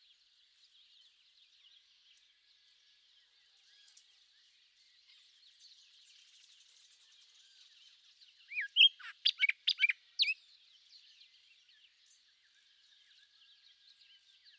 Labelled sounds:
Blue Mockingbird (Melanotis caerulescens)